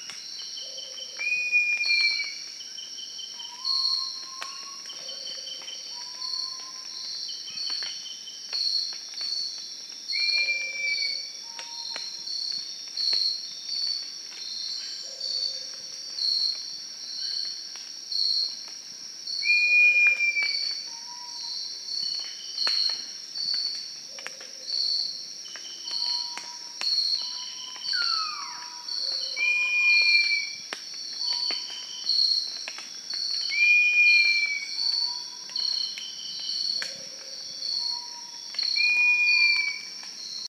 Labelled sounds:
Cinereous Mourner (Laniocera hypopyrra)
- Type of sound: call